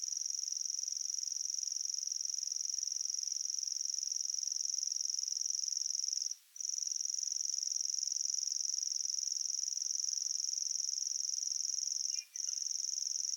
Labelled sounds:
Common Grasshopper Warbler (Locustella naevia)
- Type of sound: song